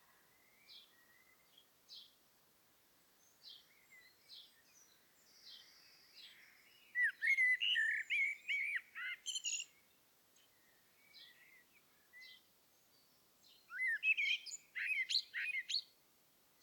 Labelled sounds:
Common Blackbird (Turdus merula)
- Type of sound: song